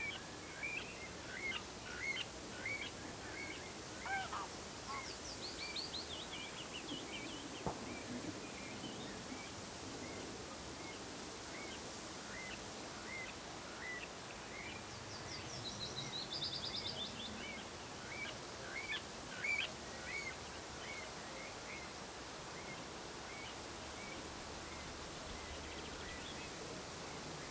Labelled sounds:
Little Ringed Plover (Charadrius dubius)